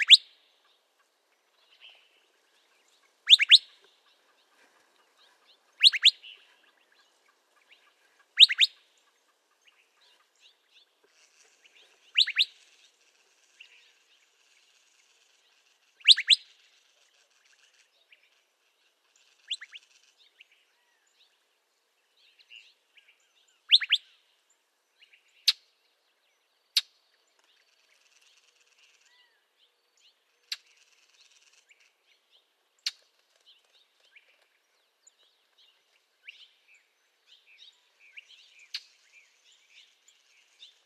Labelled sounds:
Curve-billed Thrasher (Toxostoma curvirostre)
- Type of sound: call